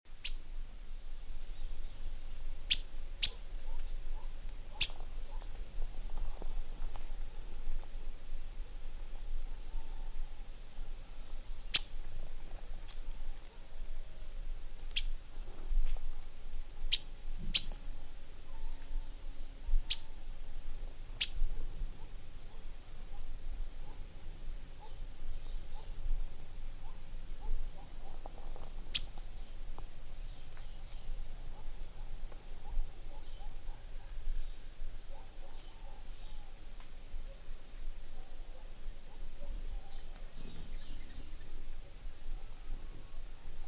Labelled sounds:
Black-crested Warbler (Myiothlypis nigrocristata)
- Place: Embalse del Sisga, vereda Arizona, Bosque alto andino, Colombia
- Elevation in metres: 2400
- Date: 1999-02-18